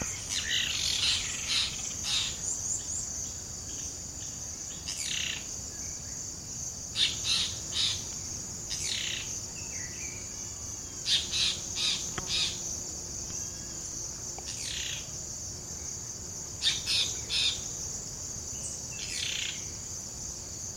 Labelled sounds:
Black-backed Puffback (Dryoscopus cubla)
- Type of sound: song
- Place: Xanadu Farm, Lusaka, Zambia
- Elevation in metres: 1300
- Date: 2012-12-25 17:30